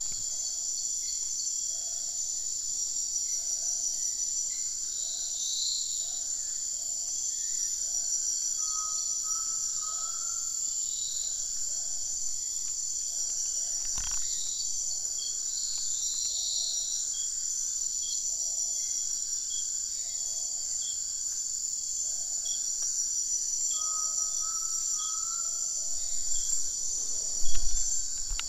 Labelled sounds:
Undulated Tinamou (Crypturellus undulatus)
- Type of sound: song
- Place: San Vicente, Orellana, Ecuador
- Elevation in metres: 220
- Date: 2014-07-28 10:00
- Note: Bosque estacionalmente inundado. Sotobosque dominado por Arecaceae